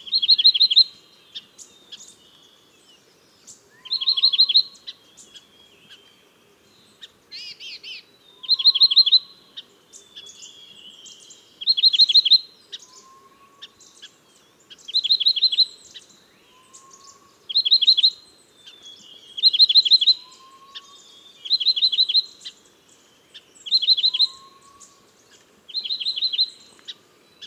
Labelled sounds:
Green Shrike-babbler (Pteruthius xanthochlorus)
- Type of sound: song